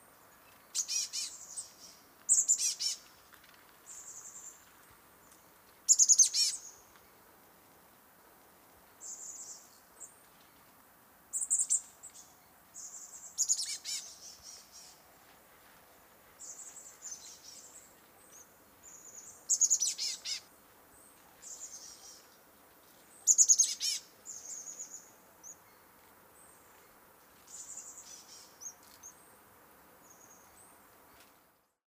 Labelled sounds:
Chestnut-backed Chickadee (Poecile rufescens)
- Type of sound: call